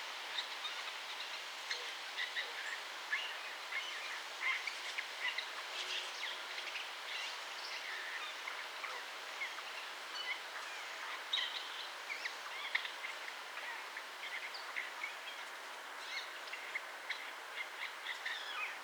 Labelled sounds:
Eurasian Jay (Garrulus glandarius)